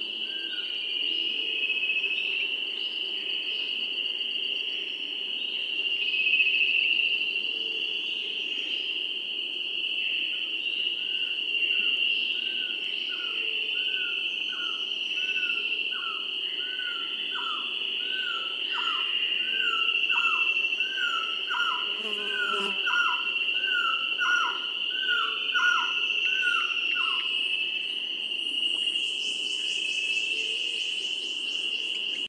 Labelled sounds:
White-tipped Quetzal (Pharomachrus fulgidus)
- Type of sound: song